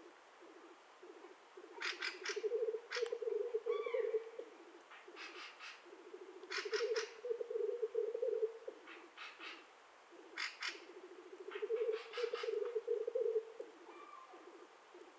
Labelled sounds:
Black Grouse (Lyrurus tetrix)